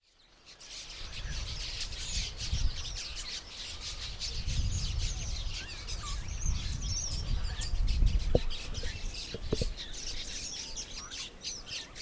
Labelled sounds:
Red-billed Quelea (Quelea quelea)
- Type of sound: call
- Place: Satara Camp, Kruger National Park (near Kruger Park), Ehlanzeni, Mpumalanga, South Africa
- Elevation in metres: 280
- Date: 2017-04-01 13:30
- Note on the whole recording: Flock calls from group in trees in the rest camp. Flocks of many thousands of post-breeding birds seen over nearby grasslands